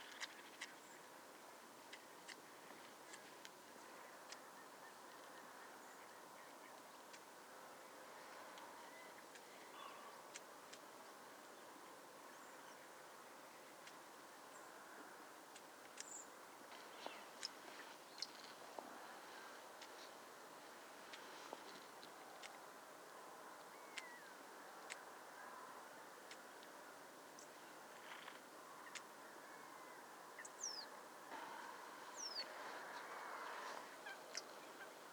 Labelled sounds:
European Robin (Erithacus rubecula)